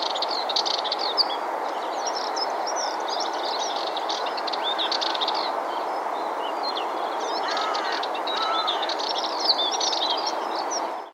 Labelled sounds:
Sardinian Warbler (Curruca melanocephala)
- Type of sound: song